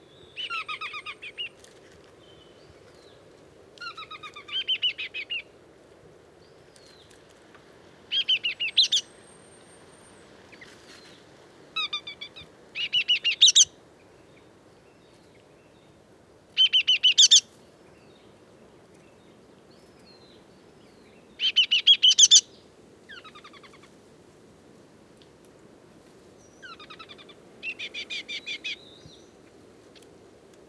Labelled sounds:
Black-bellied Antwren (Formicivora melanogaster)
- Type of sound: song